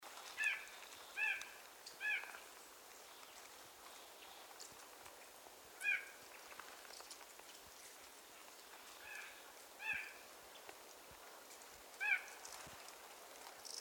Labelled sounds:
White-breasted Nuthatch (Sitta carolinensis)
- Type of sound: call
- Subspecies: aculeata
- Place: Middle Peak, San Diego, California, United States
- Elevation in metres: 1600
- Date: 1996-12-03